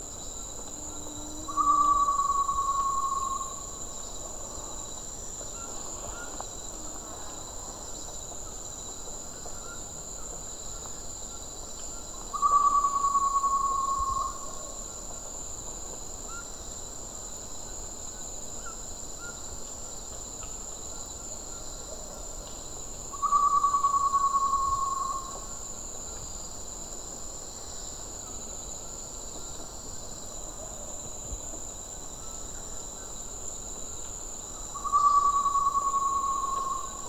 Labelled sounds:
Amazonian Pygmy Owl (Glaucidium hardyi)
- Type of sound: song
- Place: Iracema falls, Presidente Figueiredo, Amazonas, Brazil
- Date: 2006-07-17 17:00
- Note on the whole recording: ID certainty 100%. (Archiv. tape 391 side B track 28 seq. A)